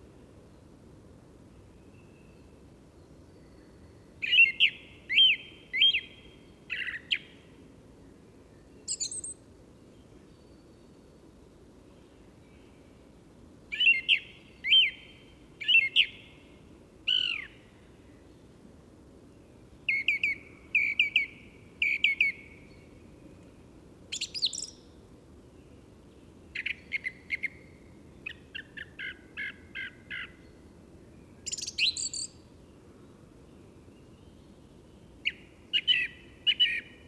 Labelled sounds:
Song Thrush (Turdus philomelos)
- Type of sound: song